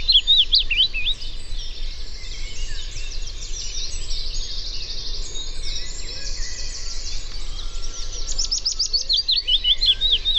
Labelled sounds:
Willow Warbler (Phylloscopus trochilus)
- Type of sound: song